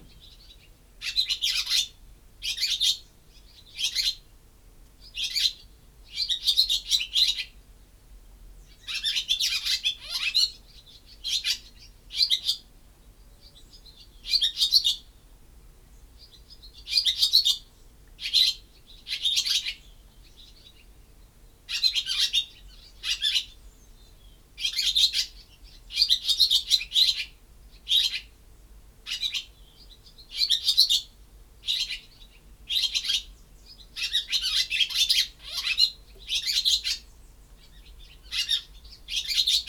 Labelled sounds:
Barn Swallow (Hirundo rustica)
- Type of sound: call